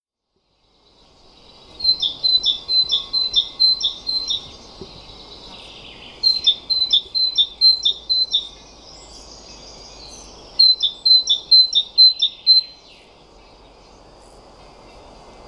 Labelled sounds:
Great Tit (Parus major)
- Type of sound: song
- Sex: male
- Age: adult
- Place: Bocchigliero, Province of Cosenza, Calabria, Italy
- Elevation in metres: 1100
- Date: 2023-05-28 11:10